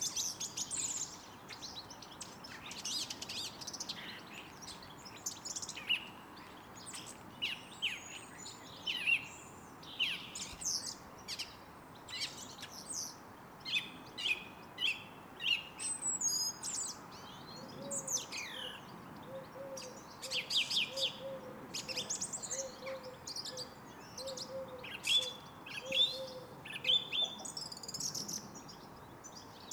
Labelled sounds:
Song Thrush (Turdus philomelos)